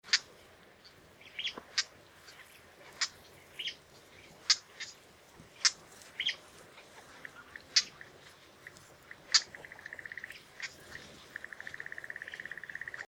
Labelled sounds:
Wren-like Rushbird (Phleocryptes melanops)
- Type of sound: call
- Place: Estero Lampa, Chile
- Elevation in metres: 480
- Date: 2014-03-09 15:00